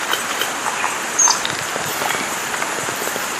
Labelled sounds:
Sao Francisco Black Tyrant (Knipolegus franciscanus)
- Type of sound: flight call
- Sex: male
- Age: adult
- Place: MONA do Morro da Pedreira, Brasilia, Federal District, Brazil
- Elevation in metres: 800
- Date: 2022-04-09 11:30
- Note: A ave emitia esse pio quase imperceptível quando alçava vôo para capturar a presa